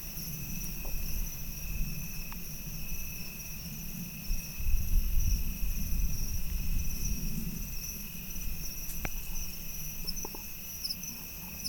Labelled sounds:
Eurasian Serotine (Eptesicus serotinus)
- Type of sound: echolocation
- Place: Oktyabr'skii, Kamyzyaksky District, Astrakhan Oblast, Russian Federation
- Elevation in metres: -30
- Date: 2023-09-09 19:30